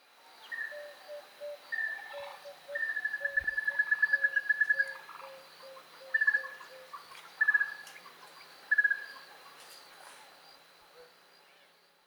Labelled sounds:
Yellow-fronted Tinkerbird (Pogoniulus chrysoconus)
- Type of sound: song
- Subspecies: chrysoconus
- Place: Dindefelo-Segou, Kédougou, Senegal
- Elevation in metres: 160
- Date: 2018-02-28 08:00